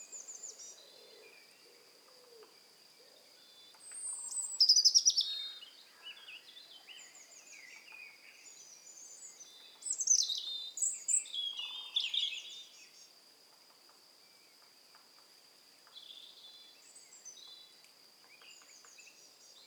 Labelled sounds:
European Robin (Erithacus rubecula)
- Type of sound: song